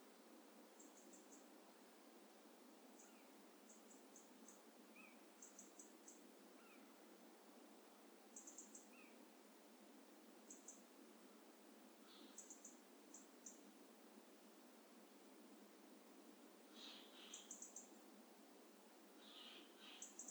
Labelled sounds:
Eurasian Jay (Garrulus glandarius)
- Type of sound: call